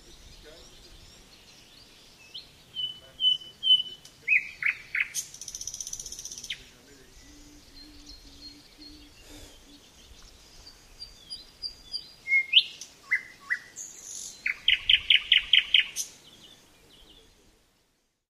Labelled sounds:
Thrush Nightingale (Luscinia luscinia)
- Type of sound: song